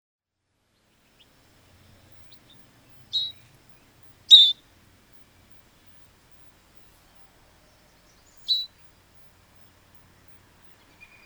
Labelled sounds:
Song Sparrow (Melospiza melodia)
- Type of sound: call
- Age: nestling
- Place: Hamlet Drive, North Woodstock, New Hampshire, United States
- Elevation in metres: 0
- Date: 2010-06-24 15:30
- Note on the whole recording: Sounds made by several day old fledgling, the bird is fed by adult at 41s